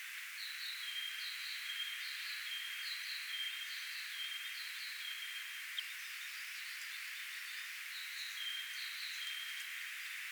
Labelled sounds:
Great Tit (Parus major)
- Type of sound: song
- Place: Rechka Mishiha village at Baikal Ringing Station, Tankhoy, Irkutsk, Russian Federation
- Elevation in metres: 461
- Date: 2018-05-27 10:06